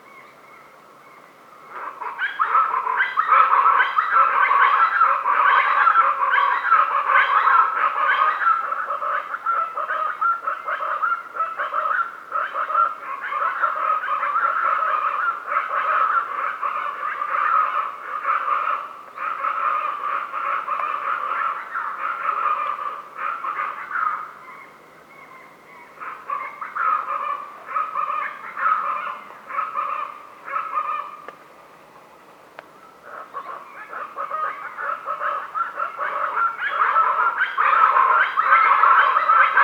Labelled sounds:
Plain Chachalaca (Ortalis vetula)
- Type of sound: song